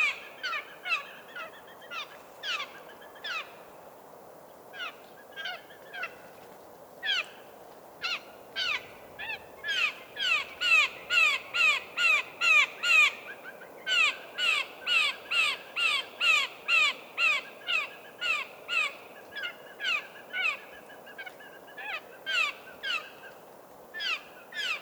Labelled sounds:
Blue Jay (Cyanocitta cristata)
- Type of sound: call